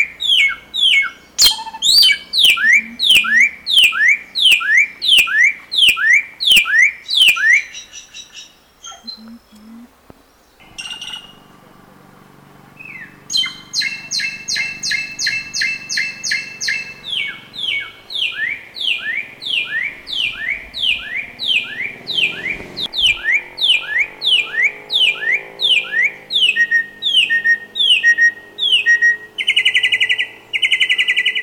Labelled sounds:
Bare-throated Whistler (Pachycephala nudigula)
- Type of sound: song